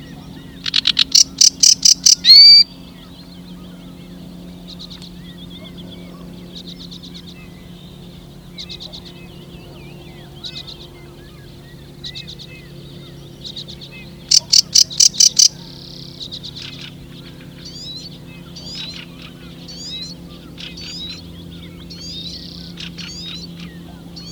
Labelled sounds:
Sedge Warbler (Acrocephalus schoenobaenus)